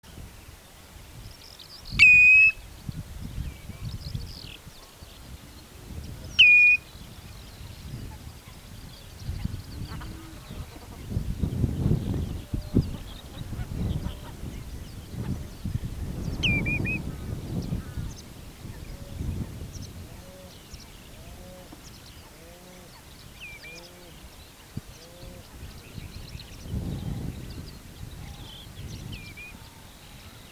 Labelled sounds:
Common Redshank (Tringa totanus)
- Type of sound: call
- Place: Priyutnenskiy rayon, Respublika Kalmykiya, Russian Federation
- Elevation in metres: 10
- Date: 2017-04-13 06:00